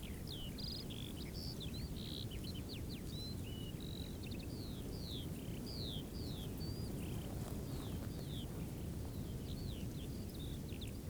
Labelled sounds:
Eurasian Skylark (Alauda arvensis)
- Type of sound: song